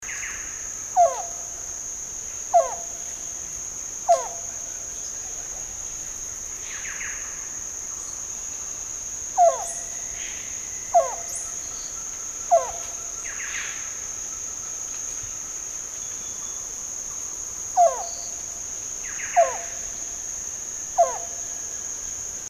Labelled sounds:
Amazonian Antpitta (Hylopezus berlepschi)
- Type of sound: song
- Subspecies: yessupi
- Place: Manu Wildlife Center, Peru
- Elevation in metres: 250